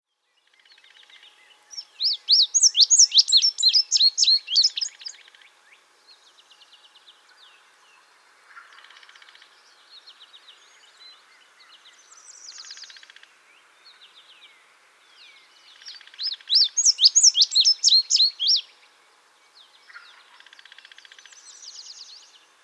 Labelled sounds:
Indigo Bunting (Passerina cyanea)
- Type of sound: song
- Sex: male
- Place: Richardson Nature Center, Hennepin, Minnesota, United States
- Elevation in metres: 260
- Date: 2013-05-24 06:13
- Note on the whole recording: A male in adult plumage singing from a dead tree branch bordering open prairie area. Some songs seem to run on a bit longer than normal (particularly the song at 2:07)